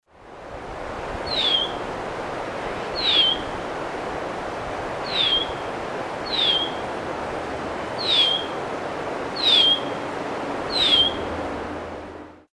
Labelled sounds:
Turquoise Jay (Cyanolyca turcosa)
- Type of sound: call, calls
- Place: Napo: Bermejo side road ca. 8 km S of Baeza, Ecuador
- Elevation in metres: 2700